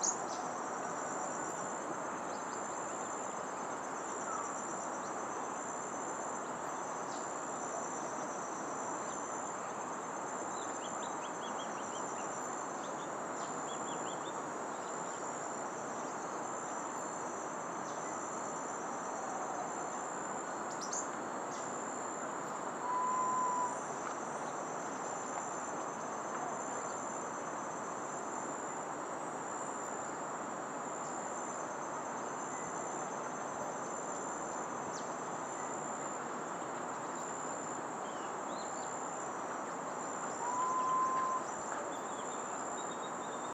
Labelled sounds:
Green Broadbill (Calyptomena viridis)